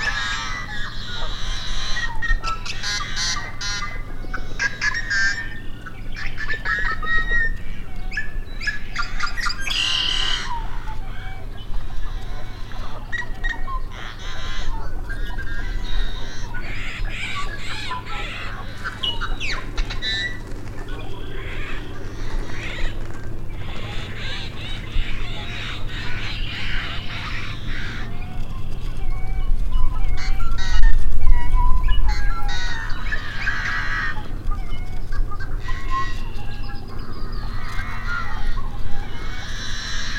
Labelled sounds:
Yellow-headed Blackbird (Xanthocephalus xanthocephalus)
- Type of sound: song